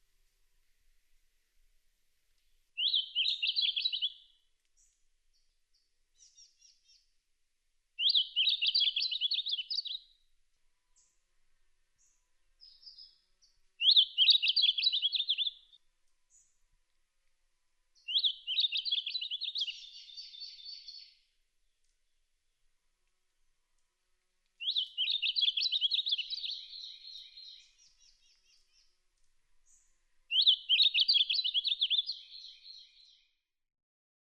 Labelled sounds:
Blue Bunting (Cyanocompsa parellina)
- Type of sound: song